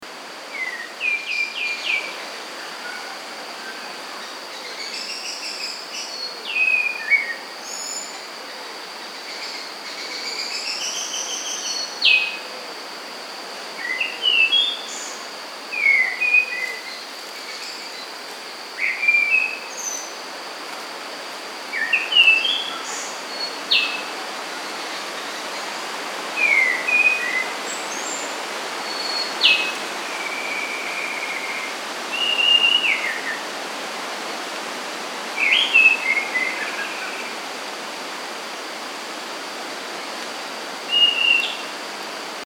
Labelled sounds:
Orange-sided Thrush (Geokichla peronii)
- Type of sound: song
- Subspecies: audacis
- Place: Wulur, Damar Island, Southwest Maluku, Indonesia
- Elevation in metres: 320
- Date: 2013-10-25 09:59
- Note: These birds were in tall forest in good condition. Singing from high in the canopy. Same bird as on XC156544 after playback